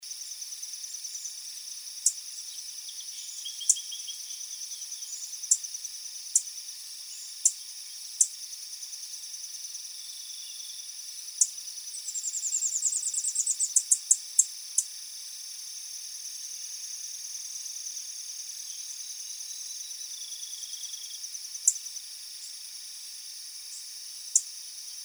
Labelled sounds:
Field Sparrow (Spizella pusilla)
- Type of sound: twittering
- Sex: male
- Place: Lower Moreland (near Huntingdon Valley), Montgomery, Pennsylvania, United States
- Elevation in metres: 40
- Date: 2013-08-20 07:20
- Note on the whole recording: seems to serve as a song in fall